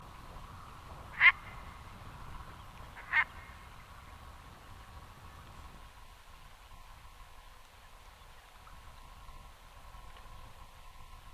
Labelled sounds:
White-faced Ibis (Plegadis chihi)
- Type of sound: call
- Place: Salton Sea, CA, United States
- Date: 2007-02-14 17:15
- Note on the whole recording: ID certainty 100%. (Archiv. tape 500 side A track 108 seq. A)